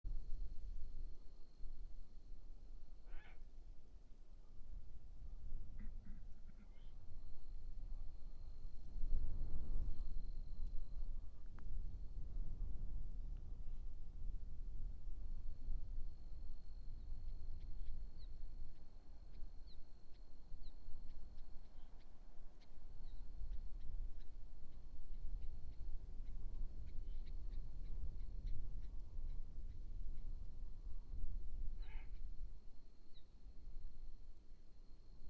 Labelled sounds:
Pharaoh Eagle-Owl (Bubo ascalaphus)
- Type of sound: call, song
- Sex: female, male
- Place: near Oued Jenna, Morocco
- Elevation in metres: 340
- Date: 2017-03-12 20:00
- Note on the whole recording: Presumed male (based on the commentary in Undiscovered Owls) giving hooting calls (once sounding slightly bubbling), with several monosyllabic "crack" or "rrrrrh" calls from the female of the pair (which had three young). Same birds as in XC360559 and XC360561